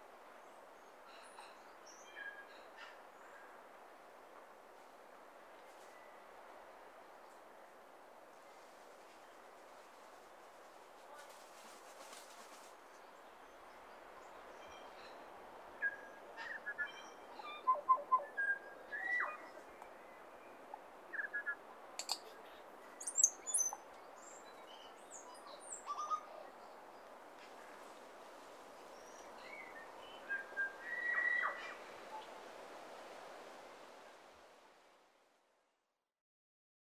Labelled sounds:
Tui (Prosthemadera novaeseelandiae)
- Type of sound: song